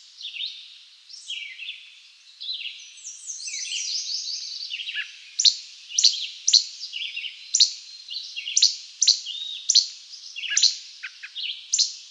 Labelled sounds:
Least Flycatcher (Empidonax minimus)
- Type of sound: song